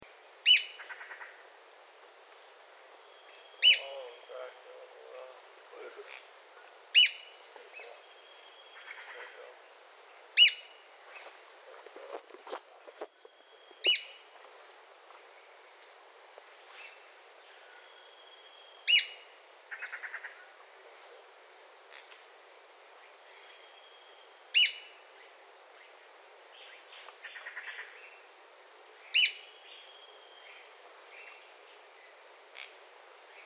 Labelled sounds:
White-crested Spadebill (Platyrinchus platyrhynchos)
- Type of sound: call
- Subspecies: platyrhynchos
- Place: Rio Caura south of Maripa, Bolivar, Venezuela
- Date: 2007-01-04 08:30